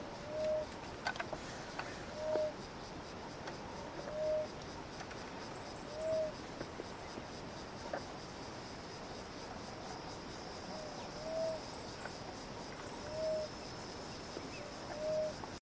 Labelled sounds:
Namaqua Dove (Oena capensis)
- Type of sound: call
- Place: Brits, Bojanala, North West, South Africa
- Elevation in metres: 1000
- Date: 2016-12-09 11:30
- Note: Bird seen calling from a tree in a national park in summer